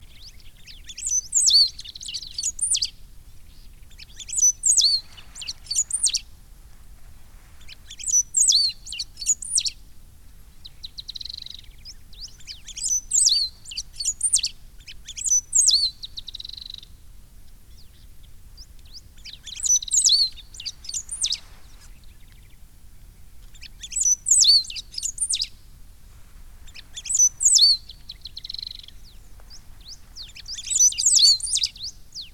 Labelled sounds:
Pampa Finch (Embernagra platensis)
- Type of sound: song
- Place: Aparados da Serra, Rio Grande do Sul, Brazil
- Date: 2005-08-04 08:00
- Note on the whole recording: ID certainty 100%. (Archiv. tape 380 side A track 22 seq. A)